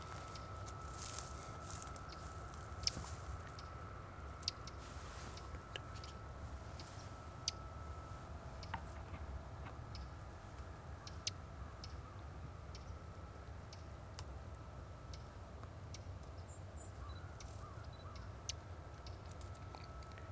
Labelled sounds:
Lincoln's Sparrow (Melospiza lincolnii)
- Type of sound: call
- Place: 4 (near Mansfield), Red River Parish, Louisiana, United States
- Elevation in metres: 40
- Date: 2014-12-10 15:07
- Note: 2 birds. Across levee from marker. When first hearing, I was quite sure the distant bird calling (1st in cut) approx 50' to southeast was Fox. However, it was observed calling, bill movements matching every smack. Just goes to show how different they can sound depending on position. Distant bird's position was also slightly closer to levee, possibly adding to the hollow Fox Sparrow-like quality of the call